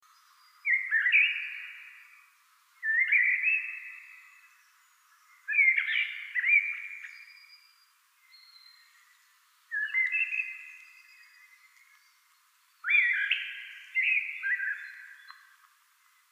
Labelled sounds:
Mistle Thrush (Turdus viscivorus)
- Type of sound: song
- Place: AM Poland Zielonka Forest Landscape Park (near Zielonka), Wielkopolskie Voivodeship
- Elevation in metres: 98
- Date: 2012-03-15 6:00